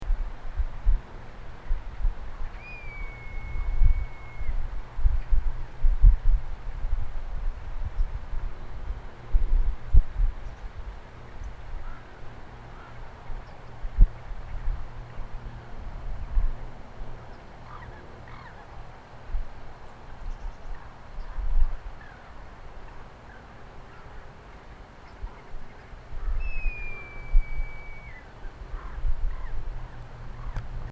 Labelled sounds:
Red Kite (Milvus milvus)
- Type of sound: call
- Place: Great Britain (near Exton), Rutland, England, United Kingdom
- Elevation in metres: 70
- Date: 2019-11-06 09:00